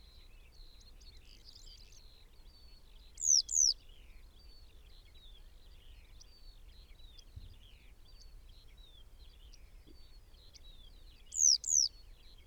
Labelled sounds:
Western Yellow Wagtail (Motacilla flava)